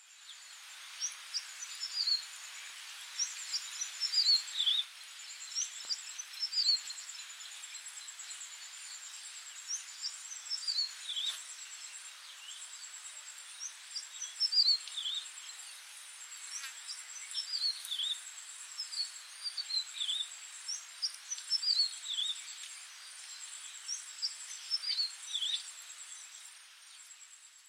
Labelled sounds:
Short-winged Cisticola (Cisticola brachypterus)
- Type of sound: song
- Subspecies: brachypterus
- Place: Obala, Centre, Cameroon
- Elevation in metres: 550
- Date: 2014-12-13 10:30